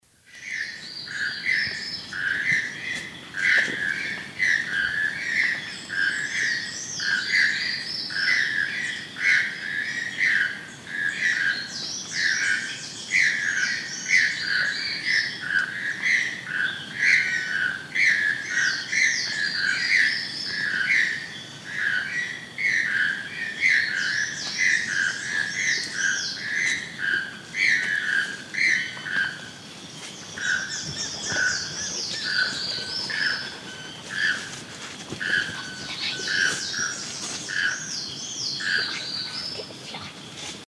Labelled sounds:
Choco Toucan (Ramphastos brevis)
- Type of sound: duet
- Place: Pichincha: ridge between Río Mindo and Río Nambillo, 3 km SE Mindo, Ecuador
- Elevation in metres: 1600
- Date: 1995-12-04 7:15